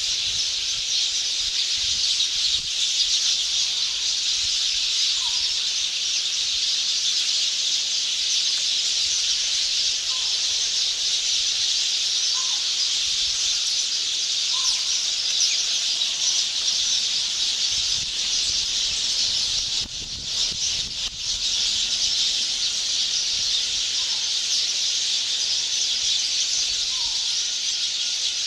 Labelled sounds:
House Sparrow (Passer domesticus)
- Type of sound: call